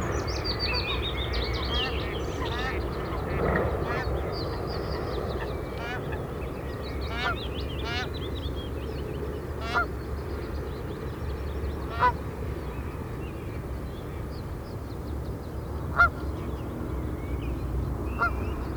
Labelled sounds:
Bar-headed Goose (Anser indicus)